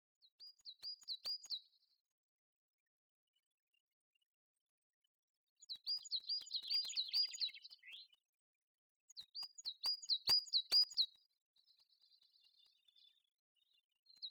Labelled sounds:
Coal Tit (Periparus ater)
- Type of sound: song
- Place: Longway, Netherlands
- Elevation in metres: 0
- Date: 1987-07-03
- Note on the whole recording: Longway, 3 juli.from:"Zangers op Terschelling in 1987",2004, Rombout de Wijs